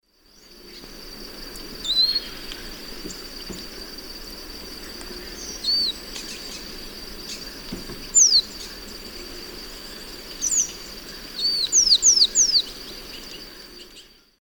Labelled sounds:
Olivaceous Siskin (Spinus olivaceus)
- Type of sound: call
- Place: Napo: km 11.6 Narupa-Loreto road, Ecuador
- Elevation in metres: 1275